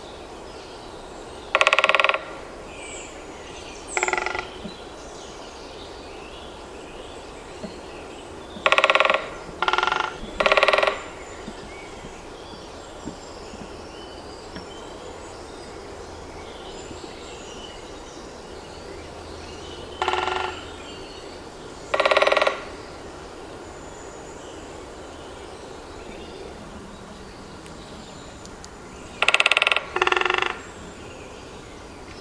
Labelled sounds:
Great Spotted Woodpecker (Dendrocopos major)
- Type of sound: drumming
- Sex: male
- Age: adult
- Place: Arrondissement de Guingamp (near Pléhédel), Côtes-d'Armor, Brittany, France
- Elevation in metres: 40
- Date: 2023-02-03 09:30
- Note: Two great spotted woodpeckers answer each other